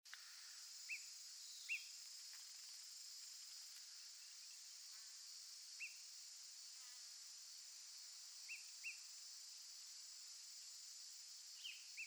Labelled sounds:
Greater Pewee (Contopus pertinax)
- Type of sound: call
- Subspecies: pertinax
- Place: South Fork Cave Creek Canyon, Chiricahua Mountains, Cochise County, Arizona, United States
- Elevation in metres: 1600
- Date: 2012-06-21 10:00